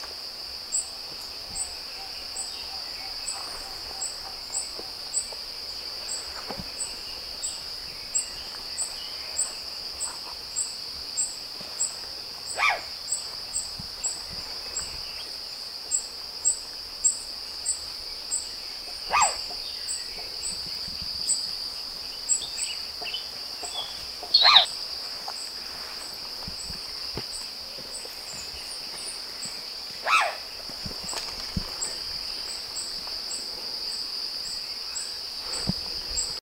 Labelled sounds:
Bannerman's Turaco (Tauraco bannermani)
- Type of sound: alarm call